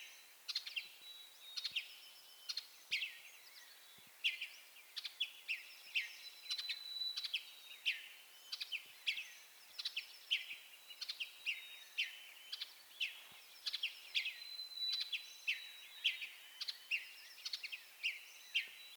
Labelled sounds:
Western Bluebird (Sialia mexicana)